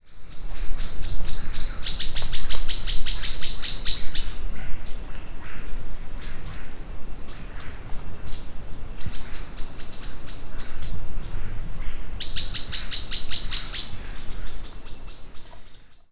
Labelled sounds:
Plain-winged Woodcreeper (Dendrocincla turdina)
- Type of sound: call
- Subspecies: turdina
- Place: General Manuel Belgrano, Misiónes, Argentina
- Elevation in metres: 240
- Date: 2016-04-09 18:00